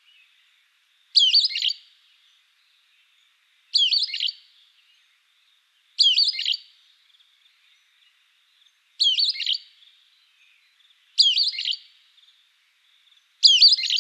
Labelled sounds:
Sulphur-bellied Flycatcher (Myiodynastes luteiventris)
- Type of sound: dawn song